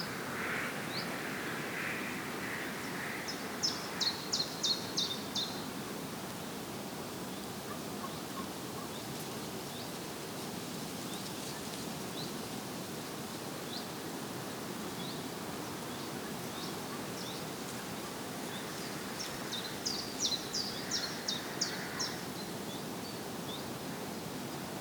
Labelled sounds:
Common Chiffchaff (Phylloscopus collybita)
- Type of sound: song